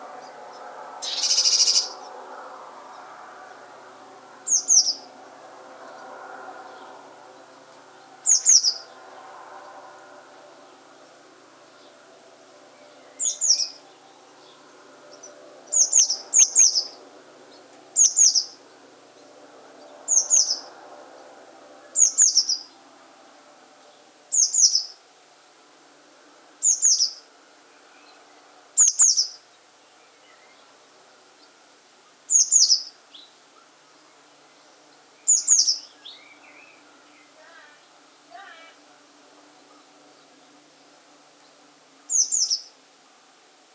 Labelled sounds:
Great Tit (Parus major)
- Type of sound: call, flight call
- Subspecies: newtoni
- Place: Knott End-on-Sea, Fylde, Lancashire, England, United Kingdom
- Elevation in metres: 0
- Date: 2021-03-02 11:11